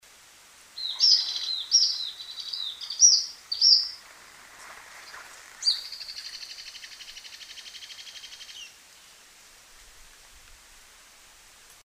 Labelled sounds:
Grey Elaenia (Myiopagis caniceps)
- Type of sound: song
- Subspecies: caniceps
- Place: Lençóis, Chapada Diamantina, Bahia, Brazil
- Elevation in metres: 440
- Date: 2011-08-13